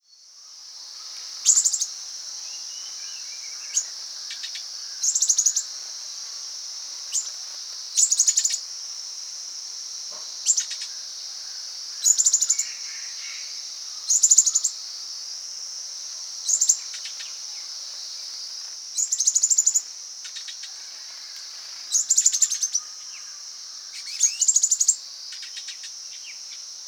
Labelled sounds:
Crimson Sunbird (Aethopyga siparaja)
- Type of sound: call, song
- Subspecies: labecula
- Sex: male
- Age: adult, juvenile
- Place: Back to Nature Eco Resort - Pokhara, Kaski, Gandaki Province, Nepal
- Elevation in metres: 1030
- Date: 2023-11-01 09:56
- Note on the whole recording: At least two adults and four juveniles moulting from juvenile to adult plumage in a large hibiscus tree sheltered between two buildings. Male adult and juvie doing most of the vocalizing